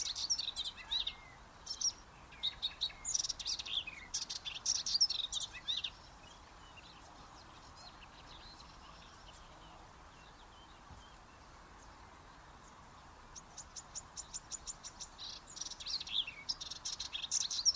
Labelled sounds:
Melodious Warbler (Hippolais polyglotta)
- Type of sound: song